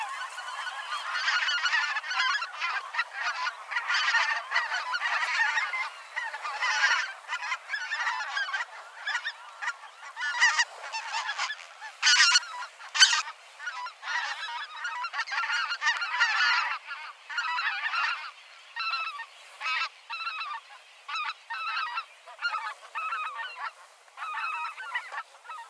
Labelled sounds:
Greater White-fronted Goose (Anser albifrons)
- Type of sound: flight call
- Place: Arrondissement Diksmuide (near Diksmuide), West-Vlaanderen, Vlaams Gewest, Belgium
- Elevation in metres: 0
- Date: 2024-03-04 13:45
- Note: AUDACITY : Filtre passe haut et ôté les artefacts. Le groupe passait en vol au-dessus de moi